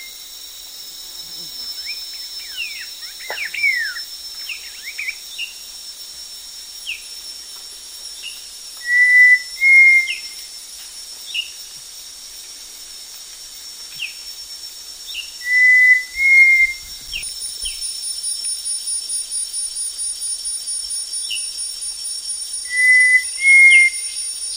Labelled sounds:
Bornean Wren-Babbler (Ptilocichla leucogrammica)